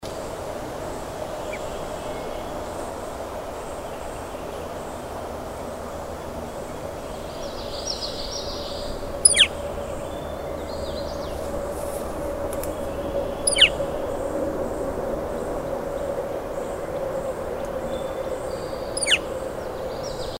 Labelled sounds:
Northern Flicker (Colaptes auratus)
- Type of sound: call
- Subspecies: auratus
- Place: Cove Lake State Park, Caryville, Tenessee, United States
- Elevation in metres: 800
- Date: 2011-06-01